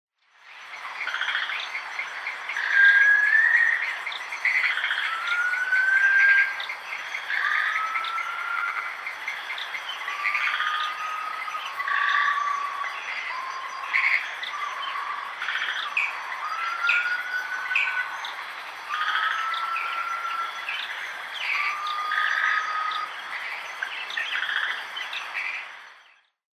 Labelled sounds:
Solomons Frogmouth (Rigidipenna inexpectata)
- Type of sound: song
- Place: Near Tohei, Kunua District, Autonomous Region of Bougainville, Papua New Guinea
- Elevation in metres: 295
- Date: 2019-10-18 02:50
- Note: Two birds, the first delivering the full song sequence. This and my other Rigidipenna bites were recorded on an automated sound recorder; birds not seen. The initial series of upslurred whistles is identical to G. Dutson's recording described in Cleere et al's paper describing the genus (G. Dutson, pers. comm.). The quieter trills that follow are more difficult to detect and were not evident in the recording used in that paper